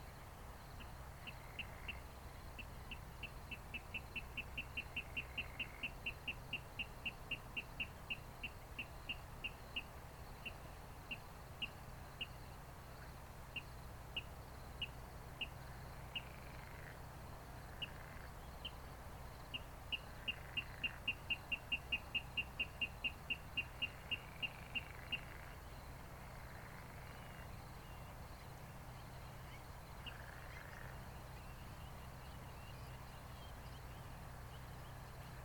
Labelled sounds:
Water Rail (Rallus aquaticus)
- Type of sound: song
- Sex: male
- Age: adult
- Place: Saint-Quentin-en-Tourmont, Somme, Hauts-de-France, France
- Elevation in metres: 10
- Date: 2021-06-08 23:32